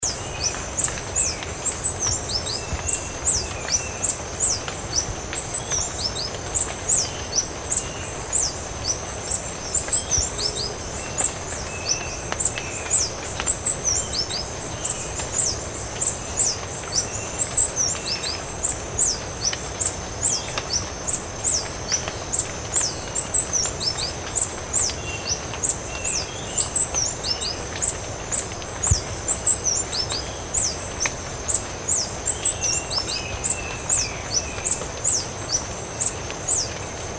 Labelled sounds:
Stripe-throated Hermit (Phaethornis striigularis)
- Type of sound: song
- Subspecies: subrufescens
- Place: Pichincha: Río Guaycuyacu, Ecuador
- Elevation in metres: 520
- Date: 2012-01-16